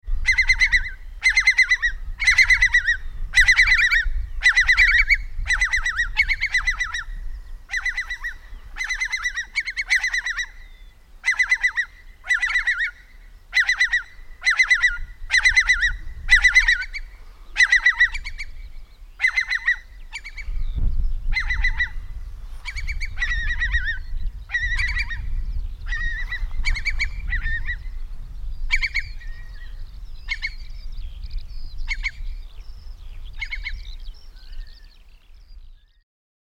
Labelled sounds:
Eurasian Curlew (Numenius arquata)
- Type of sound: alarm call
- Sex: female, male
- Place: Gmina Lipowiec Kościelny (near Głużek), mławski, mazowieckie, Poland
- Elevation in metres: 110
- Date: 2017-05-22 11:30
- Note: Pair near nestlings, female in the foreground